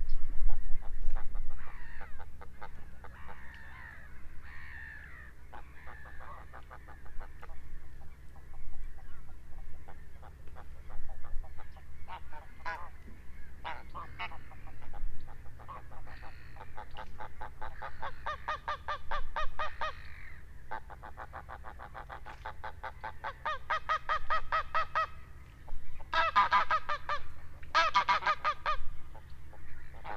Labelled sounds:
Greylag Goose (Anser anser)